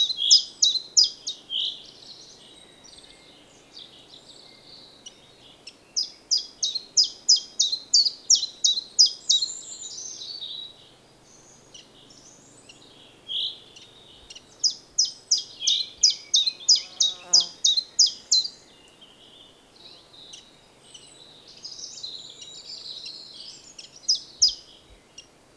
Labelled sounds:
Common Chiffchaff (Phylloscopus collybita)
- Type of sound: song